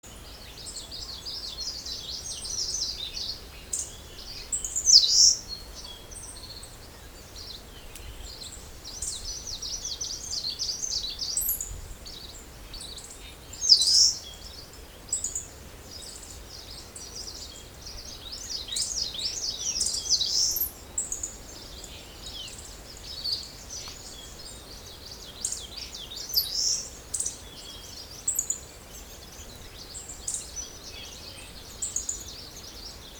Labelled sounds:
Two-barred Warbler (Phylloscopus plumbeitarsus)
- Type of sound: call, song
- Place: Khasanskiy rayon, Primorskiy kray, Russian Federation
- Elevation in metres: 130
- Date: 2016-05-18 09:00